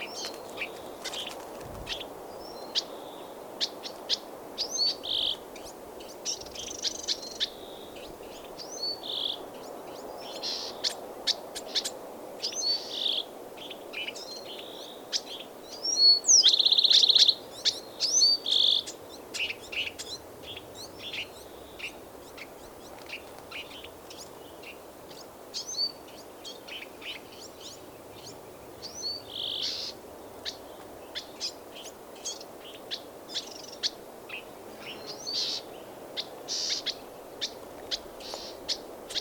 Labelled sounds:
Bewick's Wren (Thryomanes bewickii)